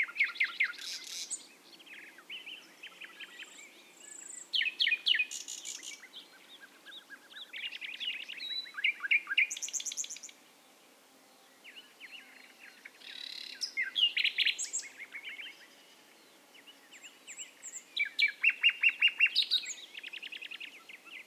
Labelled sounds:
Common Nightingale (Luscinia megarhynchos)
- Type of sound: song